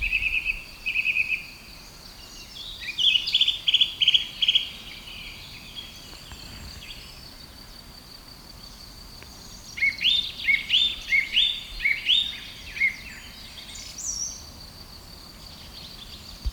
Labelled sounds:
Song Thrush (Turdus philomelos)
- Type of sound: song